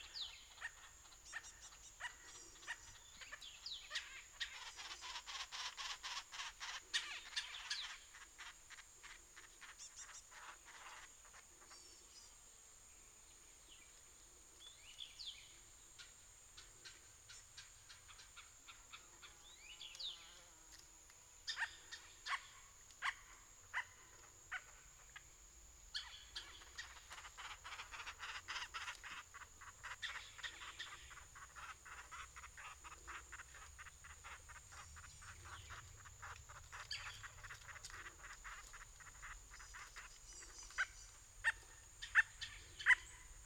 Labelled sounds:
Red-bellied Woodpecker (Melanerpes carolinus)